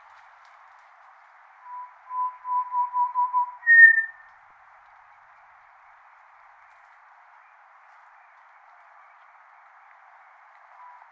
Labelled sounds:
Niceforo's Wren (Thryophilus nicefori)